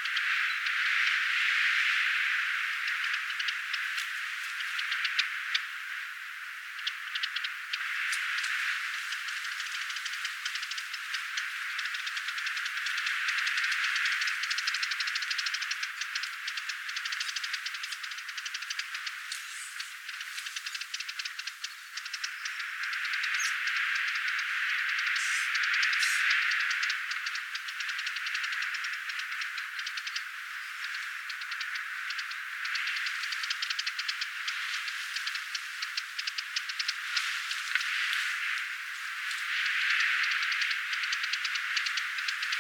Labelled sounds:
Sardinian Warbler (Curruca melanocephala)
- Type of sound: alarm call